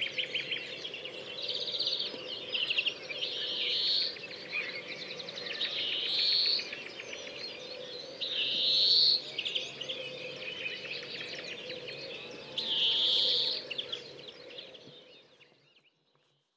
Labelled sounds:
European Greenfinch (Chloris chloris)
- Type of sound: song